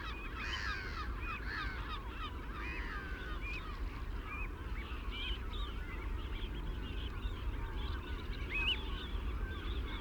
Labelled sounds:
Black-headed Gull (Chroicocephalus ridibundus)
- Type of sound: call